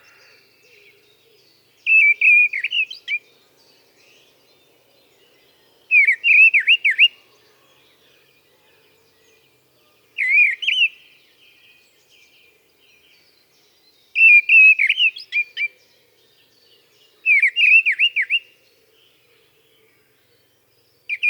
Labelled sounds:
Mistle Thrush (Turdus viscivorus)
- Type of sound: song